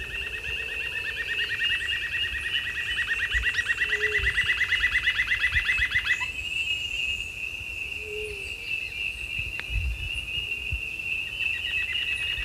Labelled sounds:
Black-banded Woodcreeper (Dendrocolaptes picumnus)
- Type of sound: song